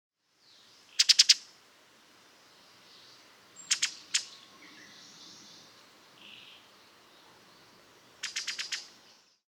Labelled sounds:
Izu Thrush (Turdus celaenops)
- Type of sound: call
- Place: Tairo-Ike, Miyakejima, Japan
- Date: 2015-05-21 11:00